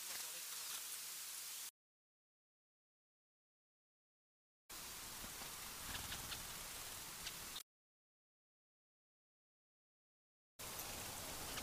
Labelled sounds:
Brambling (Fringilla montifringilla)
- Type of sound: call